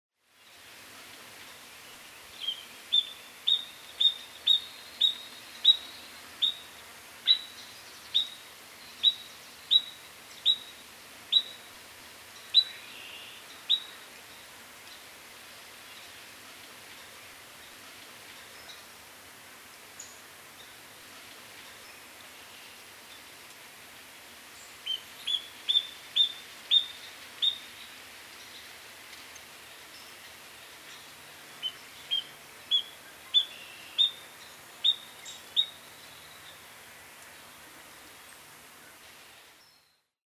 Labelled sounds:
Spotted Sandpiper (Actitis macularius)
- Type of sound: call
- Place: Dead Creek Wildlife Management Area, Addison, Vermont, United States
- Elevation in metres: 30
- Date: 2012-05-30 14:49